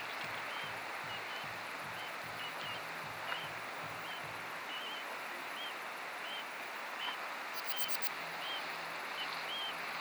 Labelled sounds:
Dunlin (Calidris alpina)